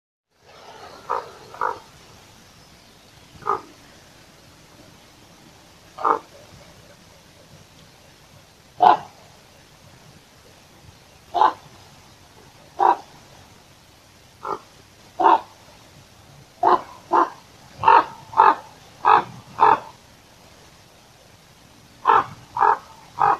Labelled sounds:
Northern Raven (Corvus corax)
- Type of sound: flight call
- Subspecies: laurencei
- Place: Ogledaloto, Strelcha, Pazardzhik Province, Bulgaria
- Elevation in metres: 600
- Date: 2016-12-20 16:41
- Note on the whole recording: Calls from a pair flying about